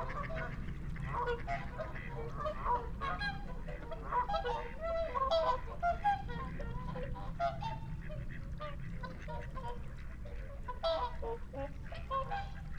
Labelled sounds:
Whooper Swan (Cygnus cygnus)